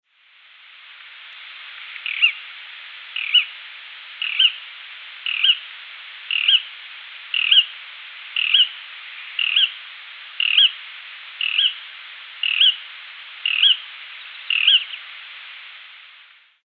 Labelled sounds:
Dusky Tapaculo (Scytalopus fuscus)
- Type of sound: song
- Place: San Francisco-Los Bronces, Region Metropolitana, Chile
- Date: 2006-09-23